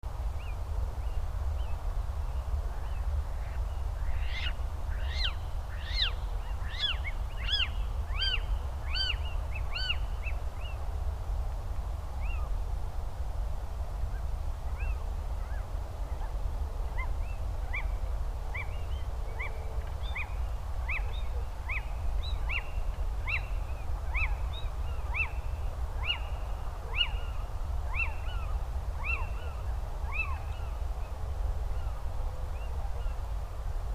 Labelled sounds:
Little Owl (Athene noctua)
- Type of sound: call
- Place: espartinas, sevilla, andalucía, Spain
- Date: 2017-03-14